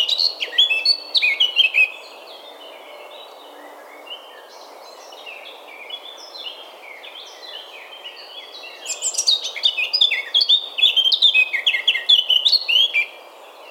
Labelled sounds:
Eurasian Blackcap (Sylvia atricapilla)
- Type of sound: song